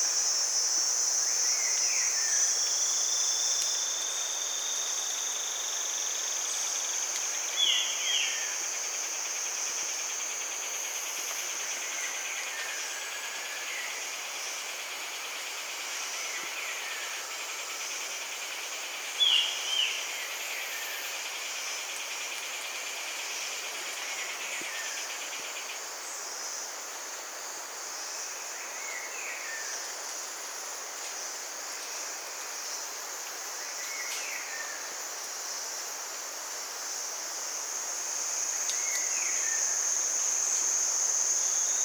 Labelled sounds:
Semicollared Puffbird (Malacoptila semicincta)
- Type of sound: song